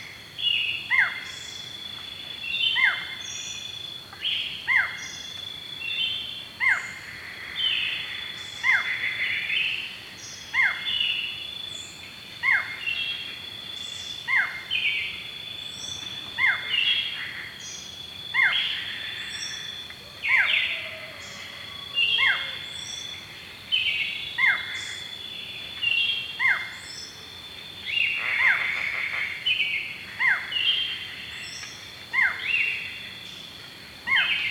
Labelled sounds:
Barred Forest Falcon (Micrastur ruficollis)
- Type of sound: song